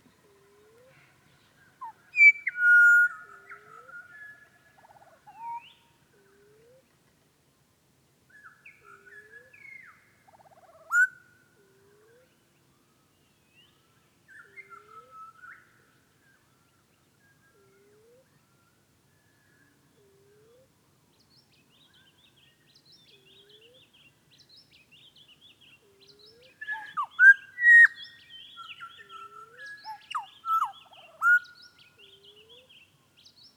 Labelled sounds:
Pied Butcherbird (Cracticus nigrogularis)
- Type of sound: song